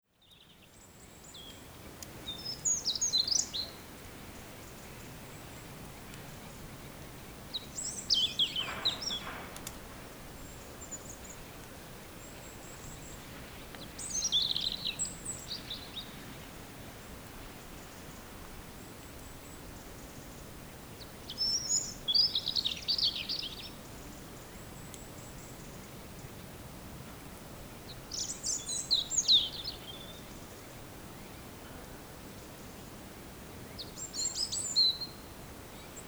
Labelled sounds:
European Robin (Erithacus rubecula)
- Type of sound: song
- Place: Naturpark Stromberg-Heuchelberg, Baden-Württemberg, Germany
- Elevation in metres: 400
- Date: 2015-11-17